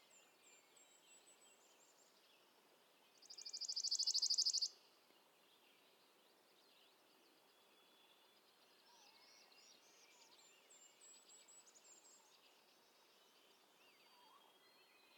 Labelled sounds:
Palm Warbler (Setophaga palmarum)
- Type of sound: song